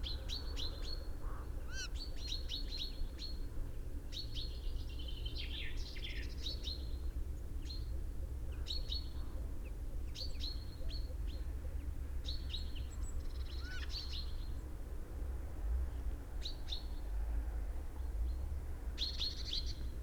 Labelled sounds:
Fieldfare (Turdus pilaris)